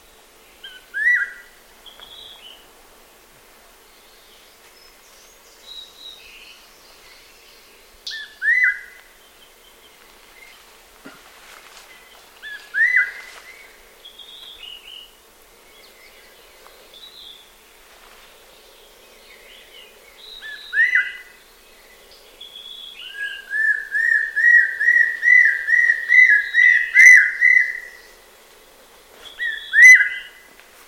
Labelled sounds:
Large Hawk-Cuckoo (Hierococcyx sparverioides)
- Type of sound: call, song
- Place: Foping Nature Reserve, Qinling Mountains, Shaanxi, China
- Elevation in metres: 1600
- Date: 2015-05-26 08:30